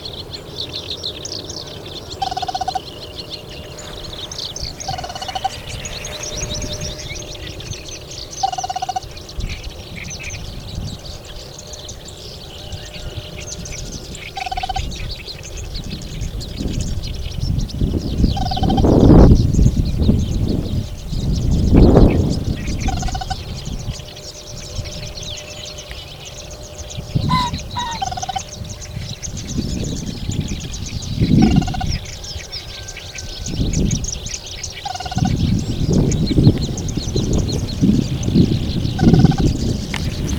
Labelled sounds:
Band-bellied Crake (Zapornia paykullii)
- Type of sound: song